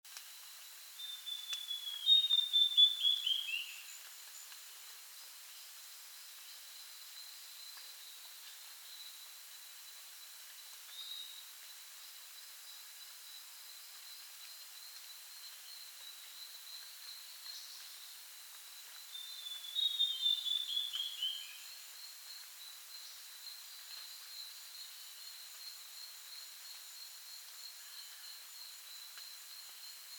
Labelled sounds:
Southern Chestnut-tailed Antbird (Sciaphylax hemimelaena)
- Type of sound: duet, song
- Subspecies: hemimelaena
- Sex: female, male
- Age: adult
- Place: Chalalán Lodge, Parque Nacional Madidi, La Paz, Bolivia
- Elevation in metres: 360
- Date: 2023-10-31 07:03
- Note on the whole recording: duet; natural until interval shortened at 1:06, after which in response to playback (best after 1:33), when seen, and seemingly confirmed that it is a duet, with the male giving the softer song, initially from farther away, which is the characteristic song (to me) with the distinctive ending, while the female gave the more open and louder song (the distinctive ending harder to hear until very close) that I might have called something else, the second song in the duet; low in understory of intact terra firme forest